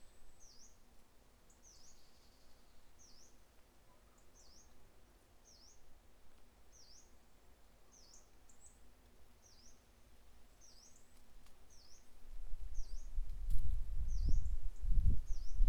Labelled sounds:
Yellow-browed Warbler (Phylloscopus inornatus)
- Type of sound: call
- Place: Granville, Manche, Normandie, France
- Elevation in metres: 10
- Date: 2020-10-25 10:00